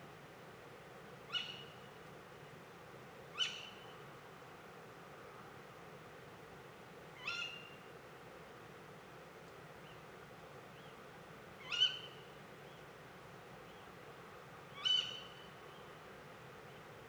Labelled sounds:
Tawny Owl (Strix aluco)
- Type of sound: call